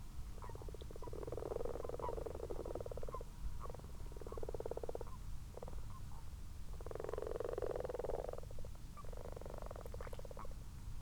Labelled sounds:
Common Frog (Rana temporaria)
- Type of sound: advertisement call